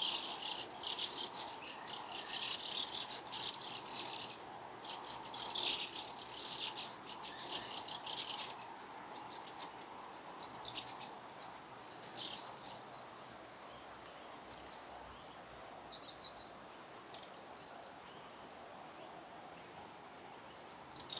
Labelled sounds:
Striated Thornbill (Acanthiza lineata)